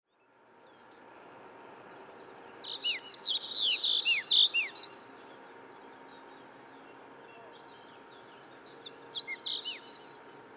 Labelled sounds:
Snow Bunting (Plectrophenax nivalis)
- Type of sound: song
- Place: Barrow, North Slope Borough, Alaska, United States
- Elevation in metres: 0
- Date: 2017-06-15 05:33